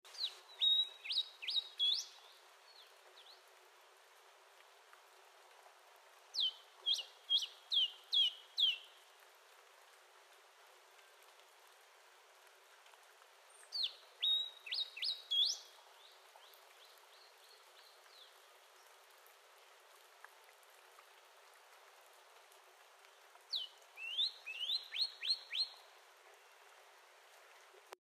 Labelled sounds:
White-rimmed Brushfinch (Atlapetes leucopis)
- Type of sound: song
- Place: El Mirador Río Blanco, Mocoa, Putumayo, Colombia
- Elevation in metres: 2300
- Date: 2017-08-05 07:00